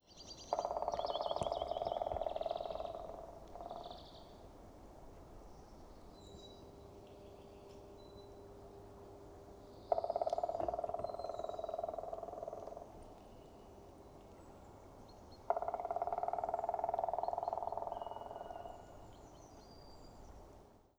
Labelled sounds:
Black Woodpecker (Dryocopus martius)
- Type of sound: call, drumming
- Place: Baggböle, Umeå, Västerbottens län, Sweden
- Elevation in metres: 10
- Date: 2019-03-27 12:00